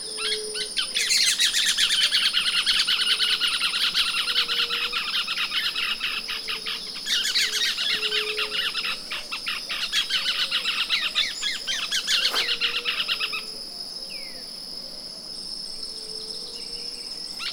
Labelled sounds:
Rusty-backed Spinetail (Cranioleuca vulpina)